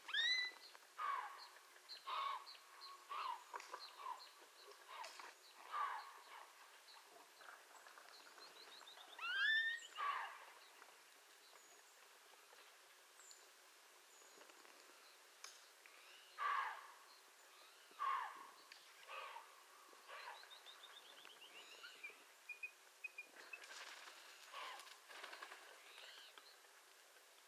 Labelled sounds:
Eared Quetzal (Euptilotis neoxenus)
- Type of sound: call